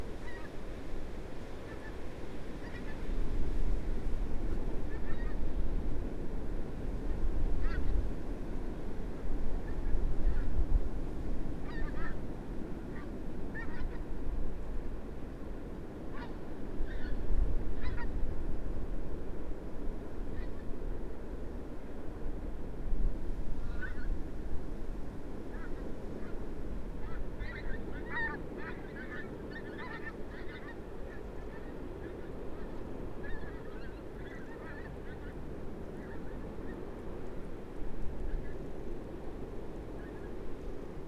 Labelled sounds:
Pink-footed Goose (Anser brachyrhynchus)
- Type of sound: flight call
- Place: Northumberland, England, United Kingdom
- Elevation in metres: 0
- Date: 2015-11-10 08:08